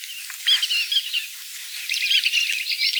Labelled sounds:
Collared Pratincole (Glareola pratincola)
- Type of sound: call, flight call, long call
- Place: Vauvert, Gard, Languedoc-Roussillon, France
- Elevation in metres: 0
- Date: 2017-06-14 17:00